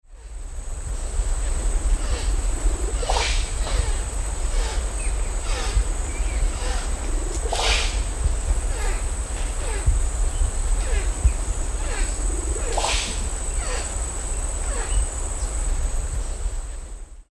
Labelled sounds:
Chestnut-headed Oropendola (Psarocolius wagleri)
- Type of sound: call, song
- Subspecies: ridgwayi
- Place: Esmeraldas: Playa de Oro, village and vicinity, Río Santiago, Ecuador
- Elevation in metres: 60
- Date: 1996-09-26